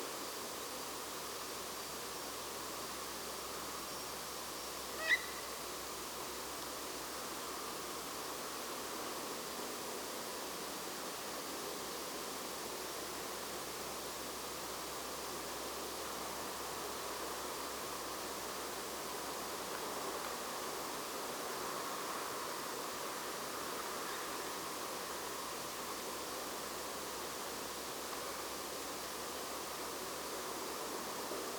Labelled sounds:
Western Swamphen (Porphyrio porphyrio)
- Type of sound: nocturnal flight call
- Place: Premià de Mar, Spain
- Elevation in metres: 0
- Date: 2021-10-28 03:30